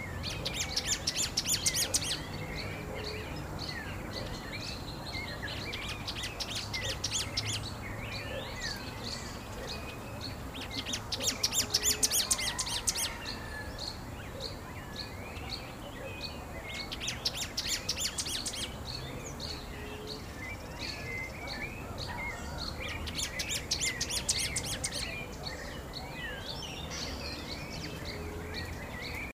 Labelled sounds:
Stripe-headed Sparrow (Peucaea ruficauda)
- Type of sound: song, gallo
- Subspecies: acuminata
- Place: Parque Ecológico La Campana, Villa de Álvarez, Villa de Álvarez Municipality, Colima, Mexico
- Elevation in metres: 550
- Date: 2022-05-02 09:40